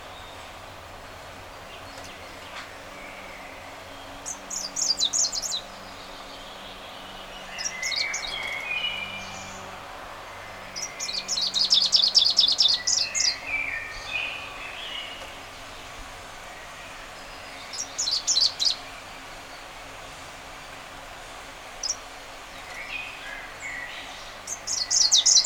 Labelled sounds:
Greenish Warbler (Phylloscopus trochiloides)
- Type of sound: song